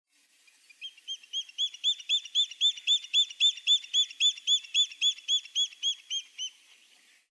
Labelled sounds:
Water Thick-knee (Burhinus vermiculatus)
- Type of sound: call
- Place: Ruaha National Park, Iringa, Tanzania
- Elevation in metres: 1000
- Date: 2011-11-02 11:16